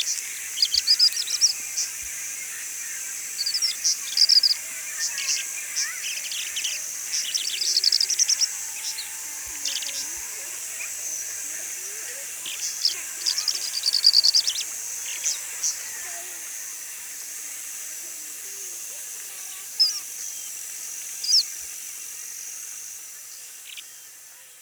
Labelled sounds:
Sand Lark (Alaudala raytal)
- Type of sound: song